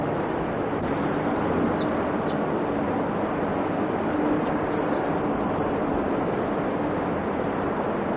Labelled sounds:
Black-breasted Boatbill (Machaerirhynchus nigripectus)
- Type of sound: song
- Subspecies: saturatus
- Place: Tembagapura, Freeport, Papua, Indonesia
- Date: 2002-04-14 07:35